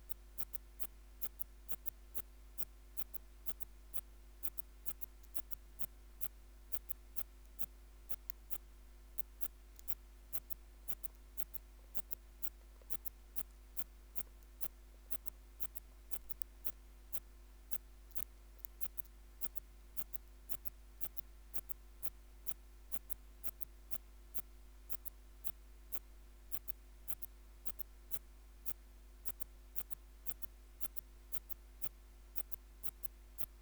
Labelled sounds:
Sickle-bearing Bush-cricket (Phaneroptera falcata)